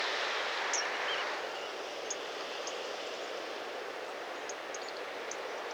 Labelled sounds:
European Robin (Erithacus rubecula)
- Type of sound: aberrant, call
- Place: Île-de-Sein, Finistère, Bretagne, France
- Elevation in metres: 0
- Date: 2021-09-25 08:30